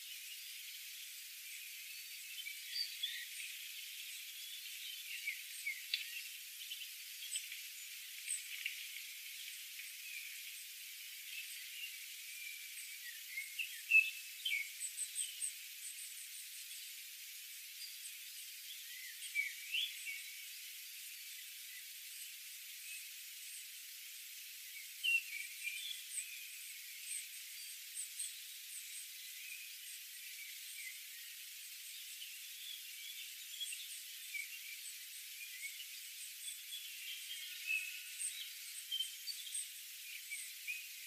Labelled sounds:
Common Firecrest (Regulus ignicapilla)